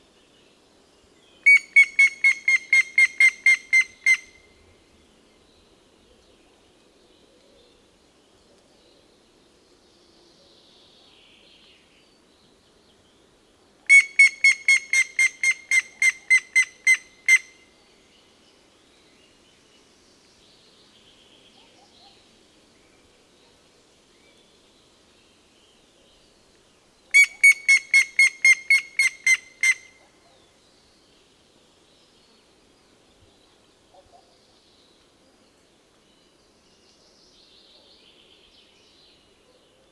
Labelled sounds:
Grey-headed Woodpecker (Picus canus)
- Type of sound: song